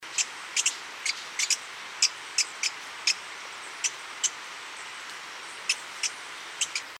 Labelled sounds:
Orange-eyed Thornbird (Phacellodomus erythrophthalmus)
- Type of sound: call
- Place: Ubatuba, SP. Fazenda Angelim, Brazil
- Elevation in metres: 30
- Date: 2001-09-25 10:49
- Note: humid forest edge - low down in dense, tangled, thin bamboo